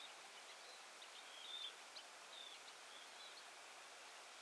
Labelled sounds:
Sanderling (Calidris alba)
- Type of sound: call, flight call, nocturnal flight call
- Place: Knott End-on-Sea, Fylde, Lancashire, England, United Kingdom
- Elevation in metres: 0
- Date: 2019-05-19 23:43